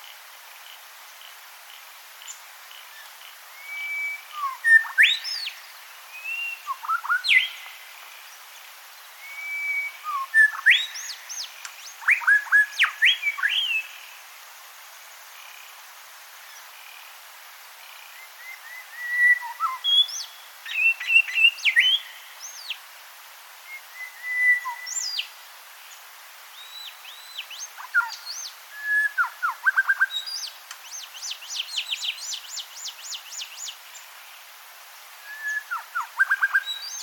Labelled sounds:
Grey Shrikethrush (Colluricincla harmonica)
- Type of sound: song